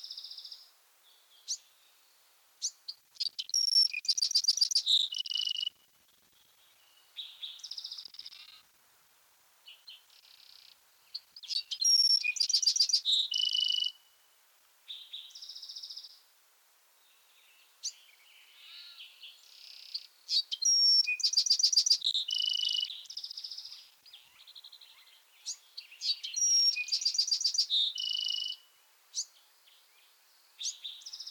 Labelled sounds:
Bewick's Wren (Thryomanes bewickii)
- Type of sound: song